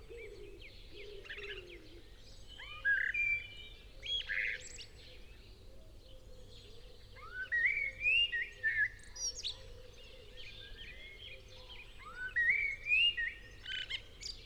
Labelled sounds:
Common Blackbird (Turdus merula)
- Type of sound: song